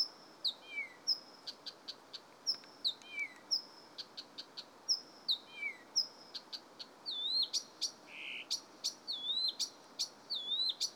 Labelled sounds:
Blyth's Reed Warbler (Acrocephalus dumetorum)
- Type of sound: song